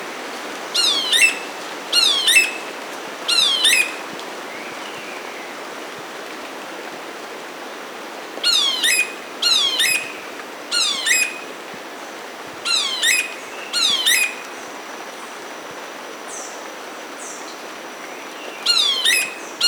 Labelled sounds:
Stripe-cheeked Woodpecker (Piculus callopterus)
- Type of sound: call
- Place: Garduk Lodge, Guna Yala Comarca, Panama
- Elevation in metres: 420
- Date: 2019-02-05 11:30